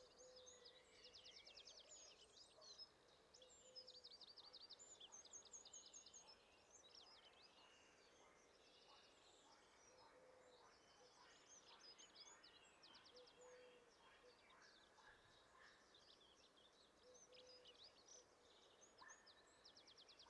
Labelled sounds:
Song Thrush (Turdus philomelos)